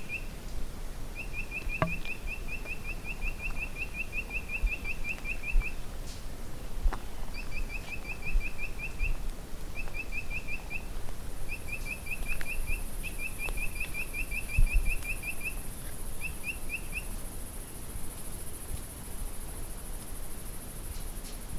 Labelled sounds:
Piratic Flycatcher (Legatus leucophaius)
- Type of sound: song